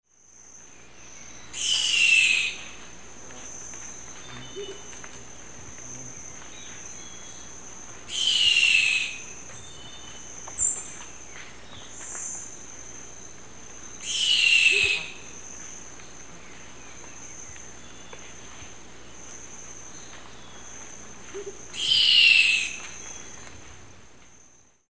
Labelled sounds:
Lita Woodpecker (Piculus litae)
- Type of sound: call
- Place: Esmeraldas: El Encanto Reserve, Río Cayapas, Ecuador
- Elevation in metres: 15